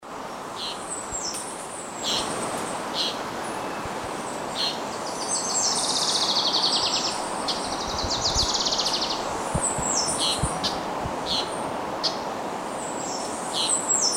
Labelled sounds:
Puerto Rican Tody (Todus mexicanus)
- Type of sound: call
- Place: Cambelache Forest, Puerto Rico
- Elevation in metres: 25
- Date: 2009-03-29 11:10
- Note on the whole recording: Natural calls (the buzzy 'djer'') of a bird in midstory of semi-humid forest